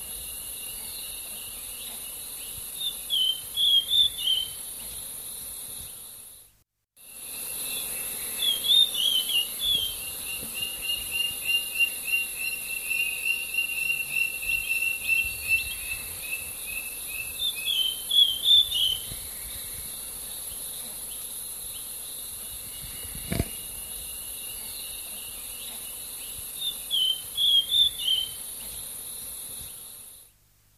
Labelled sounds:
Iringa Akalat (Sheppardia lowei)
- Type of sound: song